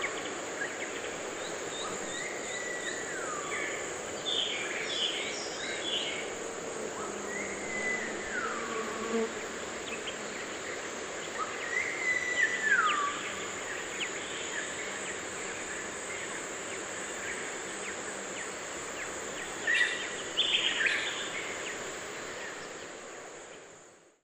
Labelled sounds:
Mao (Gymnomyza samoensis)
- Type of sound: song